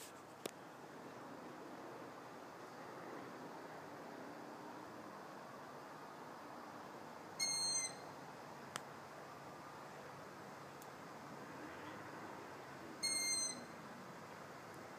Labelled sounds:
Long-eared Owl (Asio otus)
- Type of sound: call
- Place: Ezor Akko (near Ein HaMifrats), Akko, North District, Israel
- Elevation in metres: 10
- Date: 2016-04-29 21:30